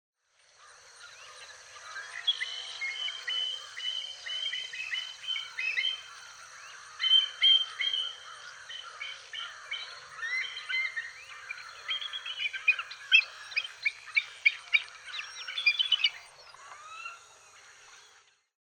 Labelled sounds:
Bald Eagle (Haliaeetus leucocephalus)
- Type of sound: call
- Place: Joe Overstreet Rd, Lake Kissimmee, Osceola County, Florida, United States
- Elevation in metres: 20
- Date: 2013-07-05 06:48
- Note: A pair of eagles were present. They were hard to see, so I'm not sure if they were flying while calling